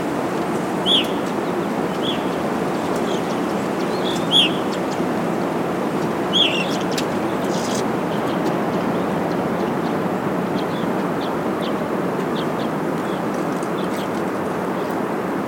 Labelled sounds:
Evening Grosbeak (Hesperiphona vespertina)
- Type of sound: call
- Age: adult
- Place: Webster Park (near Orono), Penobscot County, Maine, United States
- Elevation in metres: 30
- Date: 2020-12-27 13:15
- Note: Type 3 flight calls and trills recorded at a range of about 50 meters in windy conditions. Recorded while I was sitting inside a car with the microphone aimed out an open window. Equipment: Sony PCM-M10 and a Sennheiser ME67. Edits: trimmed and normalized to -3 dB